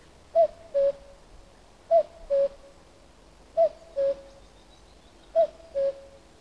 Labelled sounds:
Common Cuckoo (Cuculus canorus)
- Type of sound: song
- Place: Ringsted, Ringsted Municipality, Region Zealand, Denmark
- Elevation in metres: 30
- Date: 2022-05-08 16:00